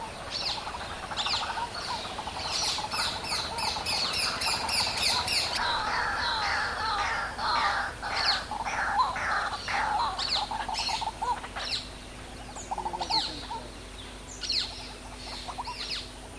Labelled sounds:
White-breasted Waterhen (Amaurornis phoenicurus)
- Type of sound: call
- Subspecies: phoenicurus
- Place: Yala National Park, Buttuwa, Southern Province., Sri Lanka
- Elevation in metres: 10
- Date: 2014-12-14 16:00